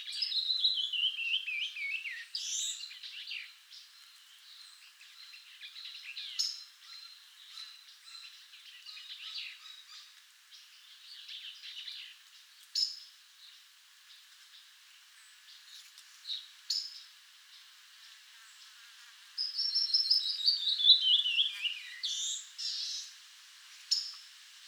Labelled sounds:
Canyon Wren (Catherpes mexicanus)